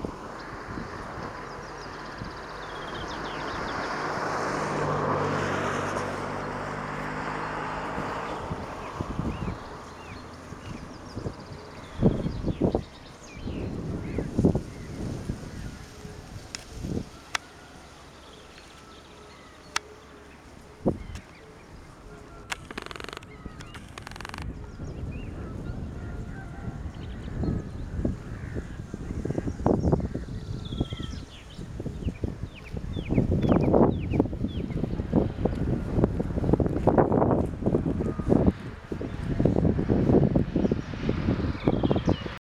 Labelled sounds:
Common Chaffinch (Fringilla coelebs)
- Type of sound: song